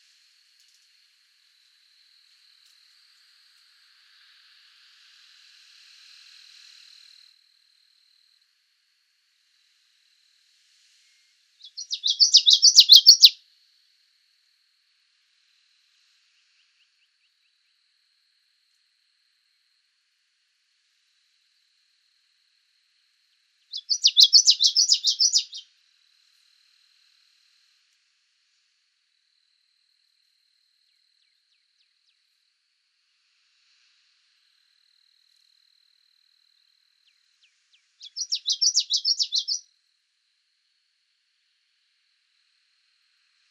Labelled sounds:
Common Yellowthroat (Geothlypis trichas)